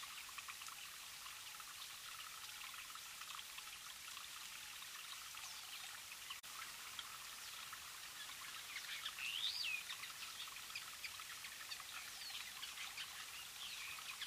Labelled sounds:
Common Linnet (Linaria cannabina)